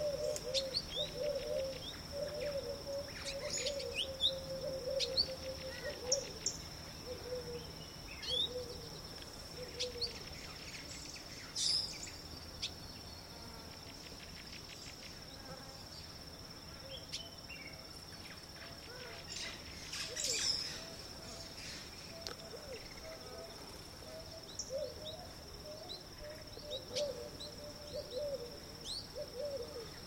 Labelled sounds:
Red-billed Firefinch (Lagonosticta senegala)
- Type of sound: song